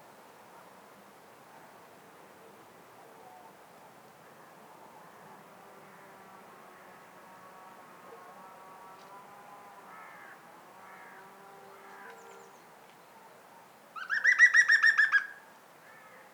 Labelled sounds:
European Green Woodpecker (Picus viridis)
- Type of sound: song